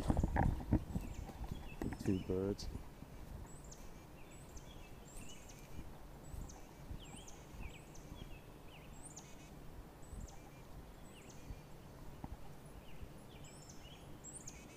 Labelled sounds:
Tufted Titmouse (Baeolophus bicolor)
- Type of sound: call